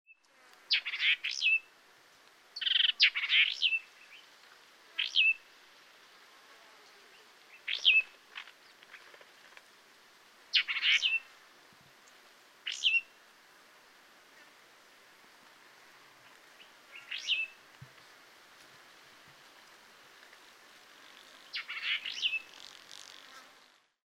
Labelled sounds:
White-winged Black Tit (Melaniparus leucomelas)
- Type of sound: song
- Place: Minyanya plain, North-western province, Zambia
- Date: 2019-09-25 10:00